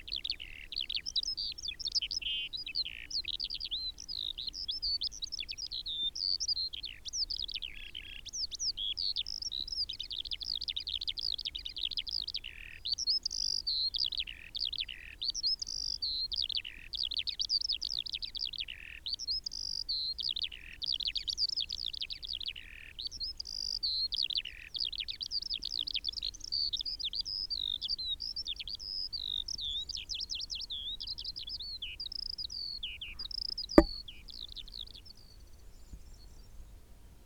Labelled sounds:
Eurasian Skylark (Alauda arvensis)
- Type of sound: song